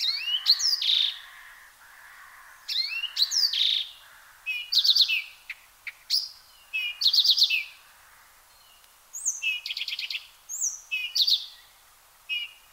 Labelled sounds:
Blyth's Reed Warbler (Acrocephalus dumetorum)